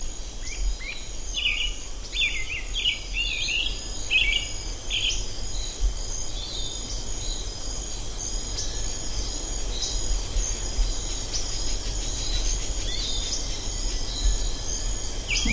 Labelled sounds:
Black-billed Thrush (Turdus ignobilis)
- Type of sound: song
- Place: Amazonia Lodge, Alto Madre de Dios, Peru
- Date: 2004-12-03 17:55
- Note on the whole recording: no playback. Distance to observer: 25 m. Perch height: 20 m. Tape counter: 552